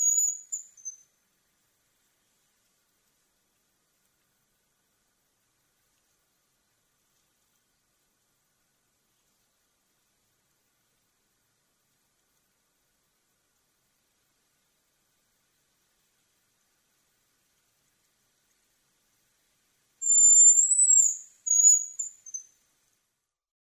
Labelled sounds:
Hazel Grouse (Tetrastes bonasia)
- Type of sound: song